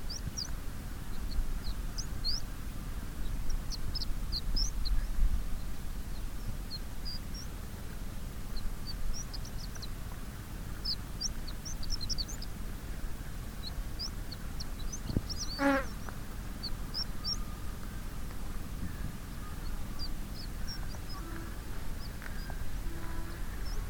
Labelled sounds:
Horned Lark (Eremophila alpestris)
- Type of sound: song